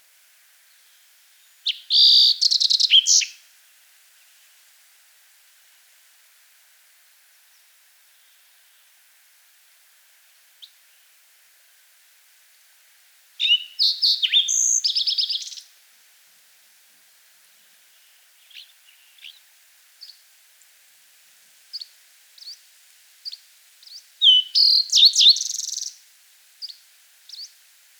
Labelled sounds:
Green-tailed Towhee (Pipilo chlorurus)
- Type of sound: song
- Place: Hart Mountain NWR, Lake County, Oregon, United States
- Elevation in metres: 1900
- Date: 2019-05-31 10:08